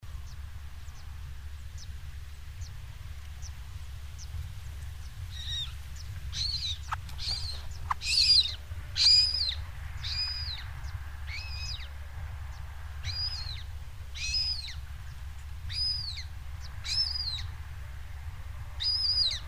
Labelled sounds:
Montagu's Harrier (Circus pygargus)
- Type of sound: call
- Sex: female, male
- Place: Sierra Norte de Sevilla (near Gerena), Sevilla, Andalucía, Spain
- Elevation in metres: 60
- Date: 2017-04-06